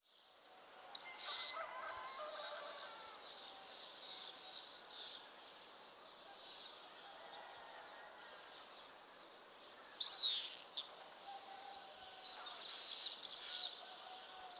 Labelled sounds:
Pallid Swift (Apus pallidus)
- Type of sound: khz
- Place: Ribeira de Pena e Santo Aleixo de Além-Tâmega (near Ribeira de Pena), Ribeira de Pena, Vila Real 460 flight call, Nesling calls at 6, 5-7, Portugal
- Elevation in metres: 5
- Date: 2023-07-18 6:15